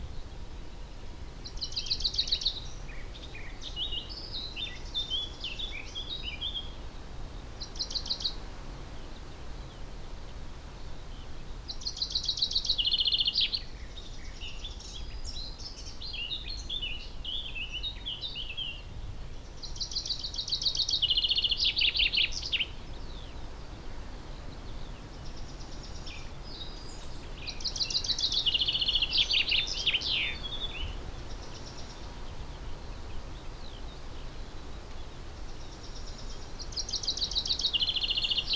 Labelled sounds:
Common Chaffinch (Fringilla coelebs)
- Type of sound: song
- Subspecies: coelebs
- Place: Ryedale District, (near Helperthorpe), North Yorkshire, England, United Kingdom
- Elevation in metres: 90
- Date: 2019-06-30 05:05
- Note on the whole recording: Chaffinch song ... not filtered ... SASS ... background noise ... taken from extended recording